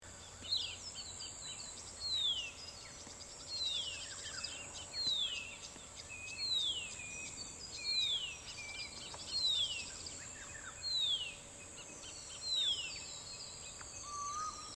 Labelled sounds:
Horsfield's Bronze Cuckoo (Chrysococcyx basalis)
- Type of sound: song
- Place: Samsonvale Cemetery, Queensland, Australia
- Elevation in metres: 50
- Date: 2008-11-16 10:00